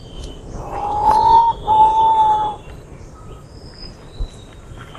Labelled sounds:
Philippine Pitta (Erythropitta erythrogaster)
- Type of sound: song
- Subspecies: erythrogaster
- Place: Quezon City, Metro Manila, Philippines
- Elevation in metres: 70
- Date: 2012-03-16